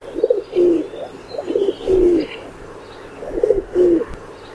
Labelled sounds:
Rock Dove (Columba livia)
- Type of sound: song
- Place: Laitila, Vakka-Suomi, Southwest Finland, Finland
- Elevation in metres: 20
- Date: 2005-07-10 07:00